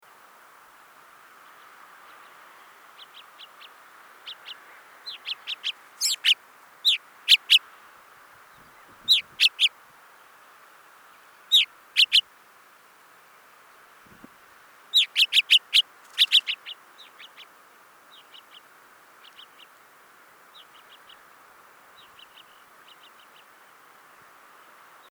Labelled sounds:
Grey-crowned Rosy Finch (Leucosticte tephrocotis)
- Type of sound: flight call
- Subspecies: umbrina
- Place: St. Paul Island, Pribilof's, Alaska, United States
- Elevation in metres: 60
- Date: 2015-05-26 08:53